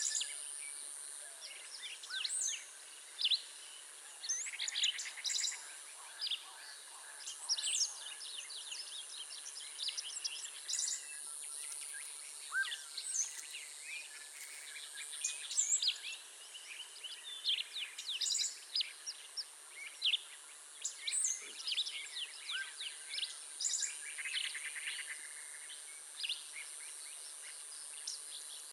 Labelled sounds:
Five-striped Sparrow (Amphispizopsis quinquestriata)
- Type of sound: song